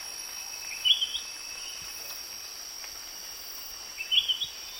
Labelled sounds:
Spectacled Bulbul (Ixodia erythropthalmos)
- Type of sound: song
- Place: Paya Maga, Sarawak, Borneo, Malaysia
- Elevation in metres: 1200
- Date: 2014-11-01 08:30